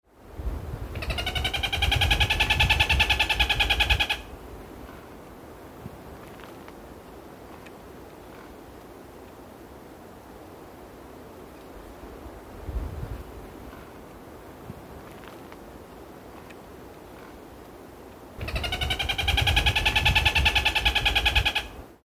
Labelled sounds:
Chilean Hawk (Accipiter chilensis)
- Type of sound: alarm call, call
- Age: adult
- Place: Curacaví, Melipilla, Región Metropolitana, Chile
- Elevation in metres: 400
- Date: 2019-12-20 20:00